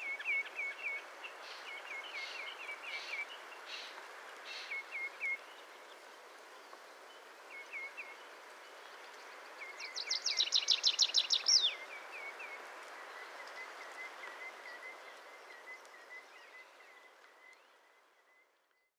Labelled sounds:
Tree Pipit (Anthus trivialis)
- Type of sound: song